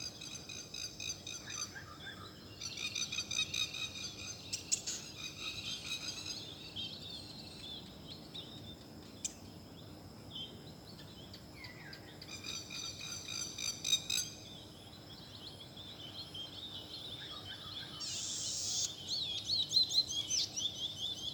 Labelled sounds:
Golden-headed Cisticola (Cisticola exilis)
- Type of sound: song